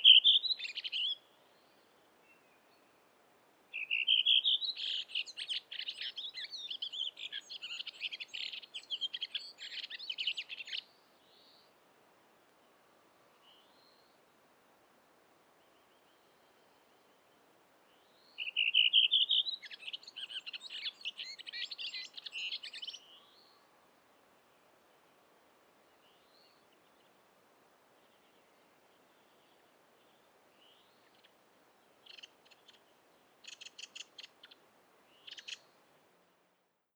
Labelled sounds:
Redwing (Turdus iliacus)